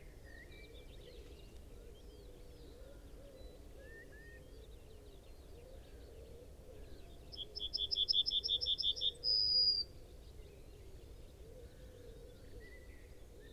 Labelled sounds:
Yellowhammer (Emberiza citrinella)
- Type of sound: song